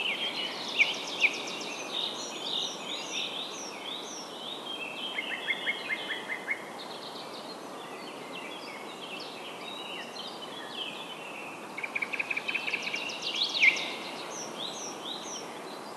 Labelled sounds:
Song Thrush (Turdus philomelos)
- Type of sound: song